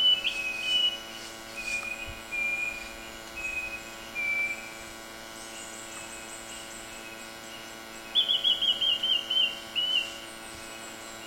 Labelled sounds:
White-eared Tailorbird (Orthotomus cinereiceps)
- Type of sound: song